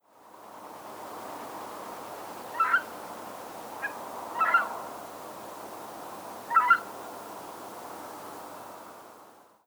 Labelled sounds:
Greater White-fronted Goose (Anser albifrons)
- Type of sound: nocturnal flight call
- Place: Tartu, Tartu City, Tartu maakond, Estonia
- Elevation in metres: 70
- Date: 2022-04-11 23:30